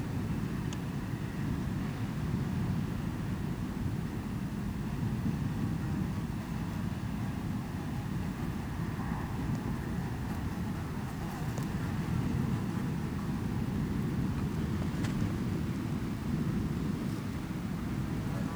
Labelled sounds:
Italian Dune Grasshopper (Omocestus uvarovi)
- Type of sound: calling song